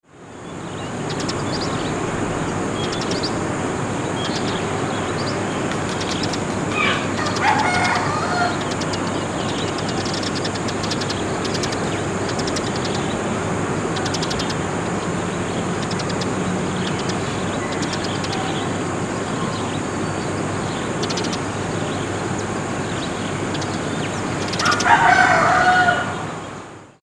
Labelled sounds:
Eurasian Tree Sparrow (Passer montanus)
- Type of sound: call
- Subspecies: malaccensis
- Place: Palangkaraya, Central Kalimantan, Borneo, Indonesia
- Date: 2012-09-11 06:50
- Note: 2-3 individuals at nest site